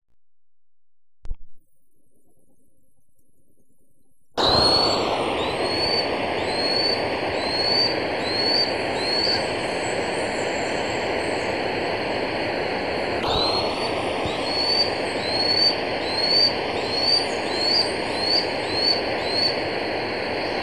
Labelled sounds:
Lanceolated Monklet (Micromonacha lanceolata)
- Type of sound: song
- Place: Distrito Metropolitano de Quito, Pichincha, Ecuador
- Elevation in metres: 1300
- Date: 2013-01-19 07:30
- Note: same bird as XC128007